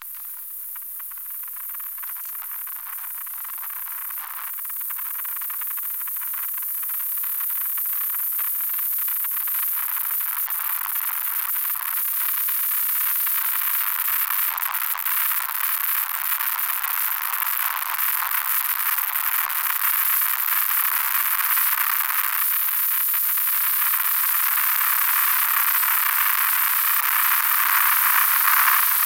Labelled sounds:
Deracantha onos
- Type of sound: calling song
- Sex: male
- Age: adult
- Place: Dundgovi Aimag, Delgertsogt, 50 km nördl. Delgertsogt, Mongolia
- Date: 1997-08-29
- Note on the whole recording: Filename: dron9706.wav; light: cloudy; tape no.: S97/2B.; noon